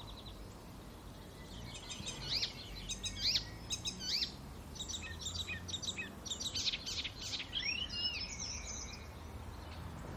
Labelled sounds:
Icterine Warbler (Hippolais icterina)
- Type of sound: song